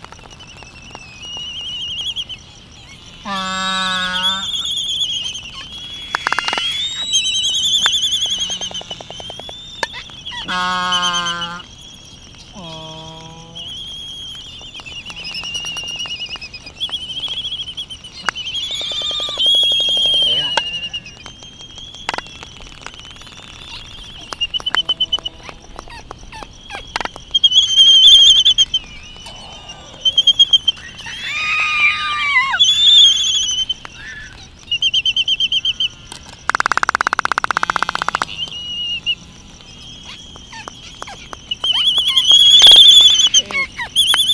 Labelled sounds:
Laysan Albatross (Phoebastria immutabilis)